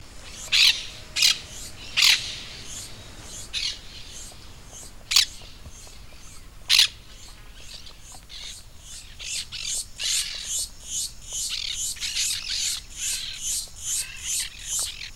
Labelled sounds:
Peach-fronted Parakeet (Eupsittula aurea)
- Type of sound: call
- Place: Sao Francisco do Conde, Bahia 0 -, Brazil
- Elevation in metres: 50
- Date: 2004-02-07 08:30